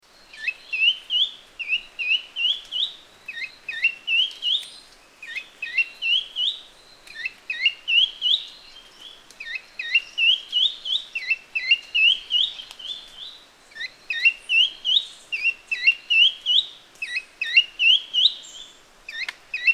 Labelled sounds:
Grey-throated Leaftosser (Sclerurus albigularis)
- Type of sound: song
- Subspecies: zamorae
- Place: Puerto Minero, Zamora-Chinchipe, Ecuador
- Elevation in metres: 1350
- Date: 2012-04-05 08:00
- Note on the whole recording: natural vocalization; song from a bird perched just off the ground in dense foothill forest. There were at least three other birds within earshot of this one, and they were naturally counter singing during the morning